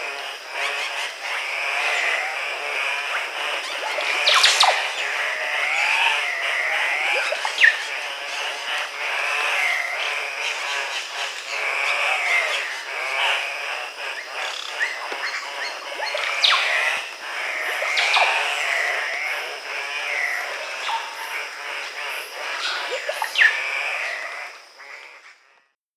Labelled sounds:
Andean Cock-of-the-rock (Rupicola peruvianus)
- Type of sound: song